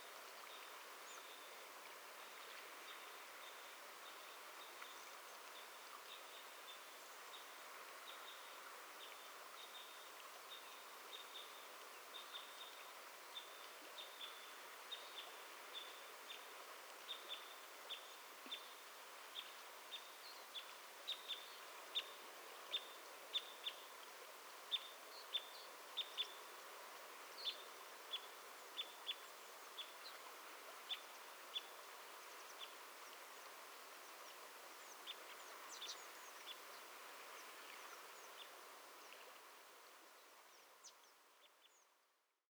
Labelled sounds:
Parrot Crossbill (Loxia pytyopsittacus)